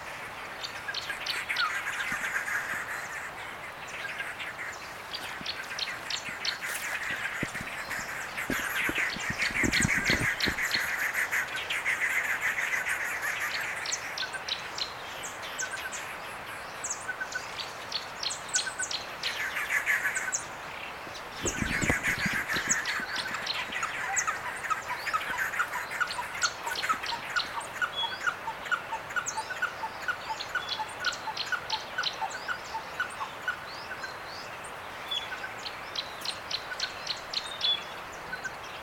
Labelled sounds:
Black-billed Barbet (Lybius guifsobalito)